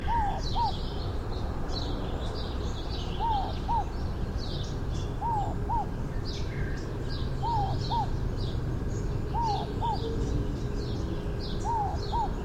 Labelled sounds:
Inca Dove (Columbina inca)
- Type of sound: call
- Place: Mx, Distrito Federal, Lomas de Bezares, Calle Colina, Mexico
- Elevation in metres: 2400
- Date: 2016-03-13 07:00